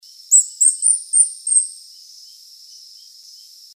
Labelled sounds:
Tooth-billed Hummingbird (Androdon aequatorialis)
- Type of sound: song
- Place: RNA Arrierito Anioqueño, Colombia
- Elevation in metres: 1600
- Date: 2013-03-19